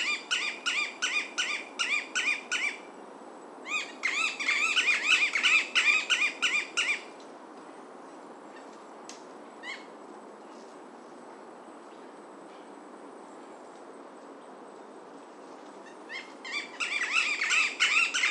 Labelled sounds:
Banded Woodpecker (Chrysophlegma miniaceum)
- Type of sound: call